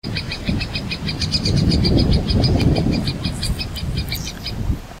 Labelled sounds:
Brown-fronted Woodpecker (Dendrocoptes auriceps)
- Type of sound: call
- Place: Cheer Pheasant overlook, Pangot, Uttarakhand, India
- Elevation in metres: 2700
- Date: 2011-03-03
- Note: A bit windy up here